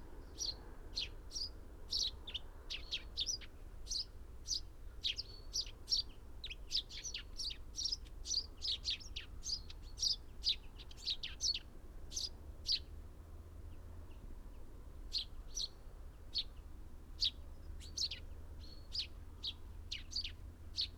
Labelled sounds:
Eurasian Tree Sparrow (Passer montanus)